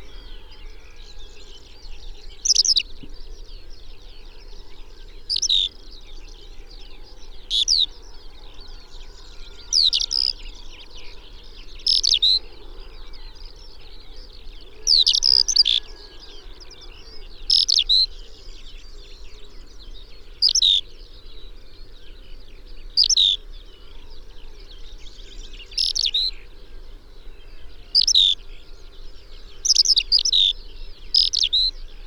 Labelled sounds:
Eurasian Skylark (Alauda arvensis)
- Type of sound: song